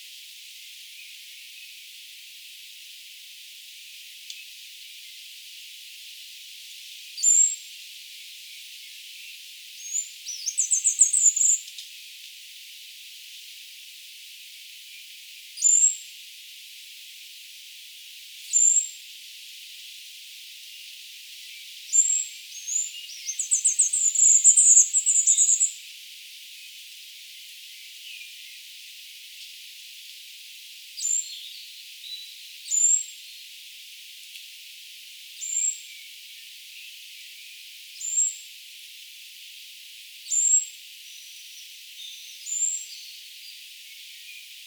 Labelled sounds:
Madeira Firecrest (Regulus madeirensis)